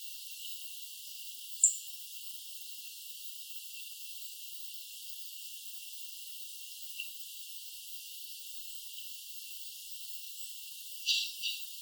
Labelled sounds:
Song Thrush (Turdus philomelos)
- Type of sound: call